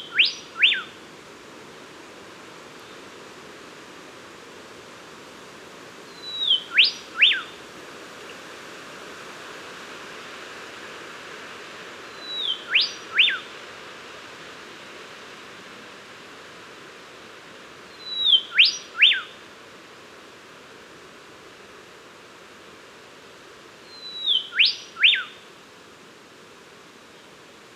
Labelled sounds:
Olive Whistler (Pachycephala olivacea)
- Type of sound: song